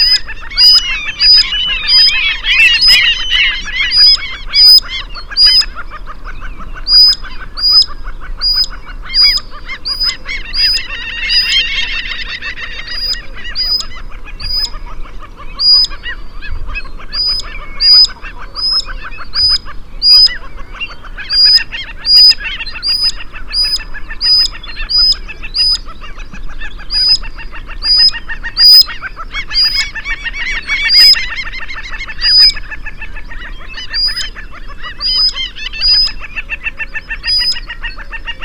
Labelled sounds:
Common Sandpiper (Actitis hypoleucos)